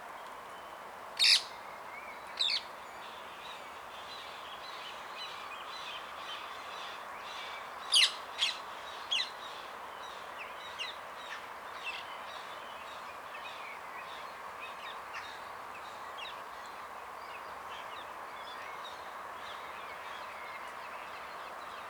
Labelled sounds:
Rose-ringed Parakeet (Psittacula krameri)